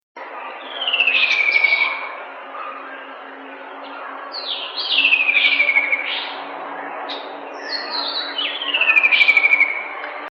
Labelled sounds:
Bocage's Bushshrike (Chlorophoneus bocagei)
- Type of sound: call
- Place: Mabira Forest Visitor's Centre, Uganda
- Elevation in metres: 1220
- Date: 2010-12-05 15:46